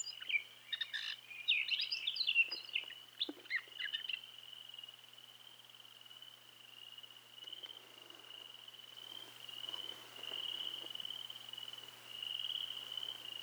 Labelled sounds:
Grey Catbird (Dumetella carolinensis)